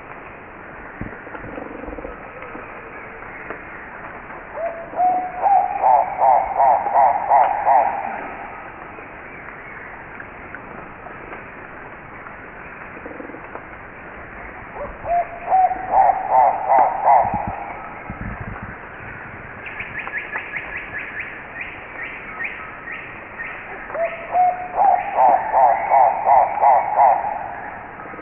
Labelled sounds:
Livingstone's Turaco (Tauraco livingstonii)
- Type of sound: song